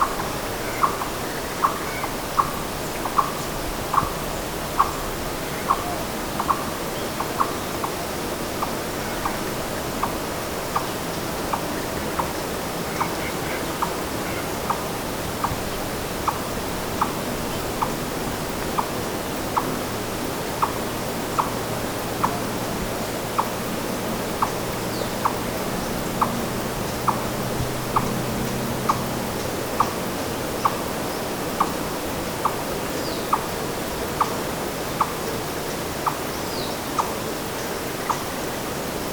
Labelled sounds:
Green Barbet (Stactolaema olivacea)
- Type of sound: call
- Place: Chita Forest, southern Udzungwa Scarp (btw Funo and Suni camps), Tanzania
- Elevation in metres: 1368
- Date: 2019-07-09 12:20